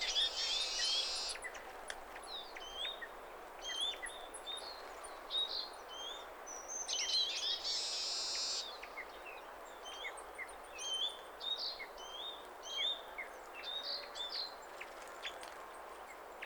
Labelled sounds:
Eurasian Siskin (Spinus spinus)